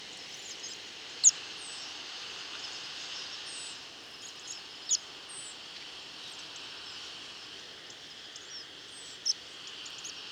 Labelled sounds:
Buff-bellied Pipit (Anthus rubescens)
- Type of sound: flight call
- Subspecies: rubescens
- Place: Arrondissement de Quimper (near Île-de-Sein), Finistère, Bretagne, France
- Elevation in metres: 10
- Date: 2023-10-04 09:30